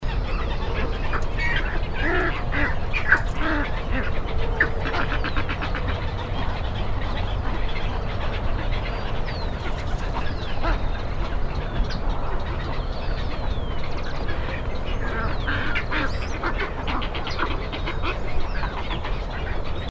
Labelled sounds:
Western Cattle Egret (Bubulcus ibis)
- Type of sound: call
- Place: Humedal Laguna del Neuta, Soacha, Cundinamarca, Colombia
- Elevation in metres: 2600
- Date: 2003-05-24